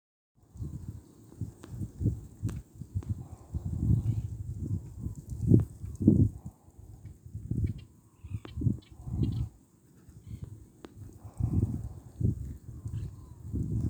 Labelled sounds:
Ticking Doradito (Pseudocolopteryx citreola)
- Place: Laguna Paiva, La Capital, Santa Fe, Argentina
- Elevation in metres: 20
- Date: 2019-11-03 08:00